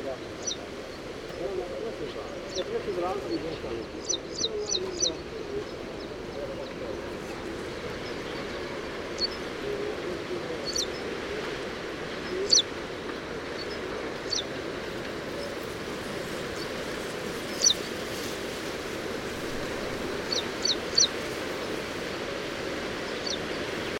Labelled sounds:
Graceful Prinia (Prinia gracilis)
- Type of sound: song